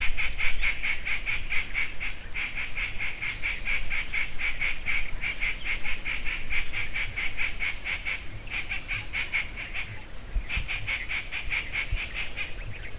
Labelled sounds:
Rufous Treepie (Dendrocitta vagabunda)
- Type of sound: call, song
- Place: Babudang, Chapainawabganj District, Rajshahi Division, Bangladesh
- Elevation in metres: 40
- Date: 2019-02-15 14:00